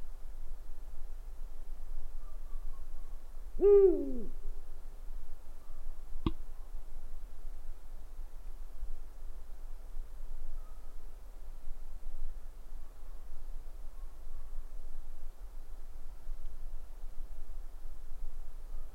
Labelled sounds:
Eurasian Eagle-Owl (Bubo bubo)
- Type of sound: song